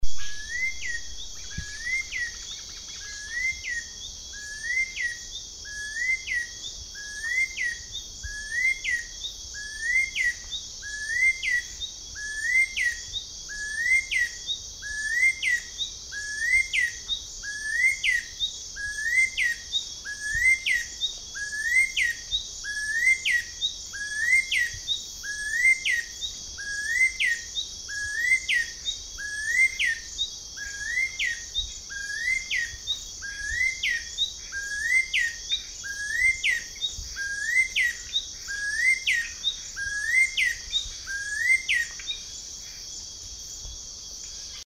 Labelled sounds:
White-headed Robin-Chat (Cossypha heinrichi)
- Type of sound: song
- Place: Kinjila, Angola
- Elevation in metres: 1100
- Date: 2019-10-04 11:30